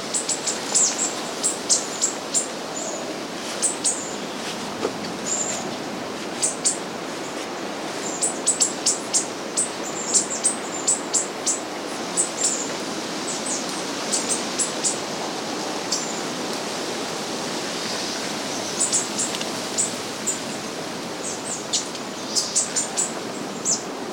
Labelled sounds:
Chestnut-backed Chickadee (Poecile rufescens)
- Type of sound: call